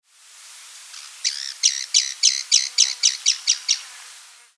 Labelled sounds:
Sclater's Tyrannulet (Phyllomyias sclateri)
- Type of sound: song
- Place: Acambuco, Tartagal, Salta, Argentina
- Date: 2005-03-10